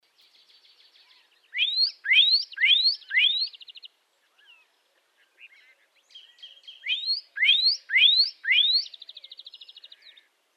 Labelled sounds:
Pyrrhuloxia (Cardinalis sinuatus)
- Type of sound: song
- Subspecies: sinuatus
- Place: Portal, Arizona, United States
- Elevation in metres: 1400
- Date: 2015-05-12 05:00
- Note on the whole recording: song at dawn; many changes of song phrase, some with trill; counter-singing